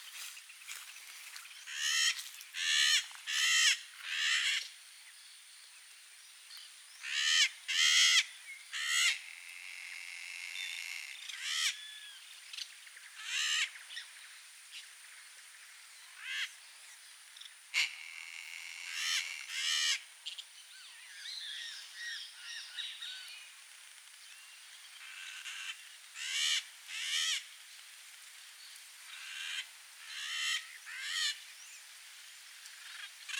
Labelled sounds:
Golden-collared Macaw (Primolius auricollis)
- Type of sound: call